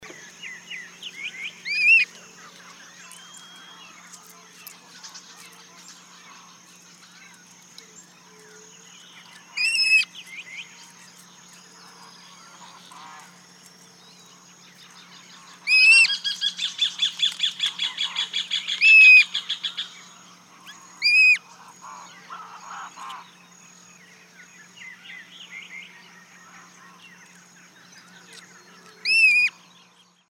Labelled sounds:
Narrow-billed Woodcreeper (Lepidocolaptes angustirostris)
- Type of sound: call
- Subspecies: bivittatus
- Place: Fazenda Santa Tereza, Rio Pixaim, Mato Grosso, Brazil
- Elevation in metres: 110
- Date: 2000-09-19 06:28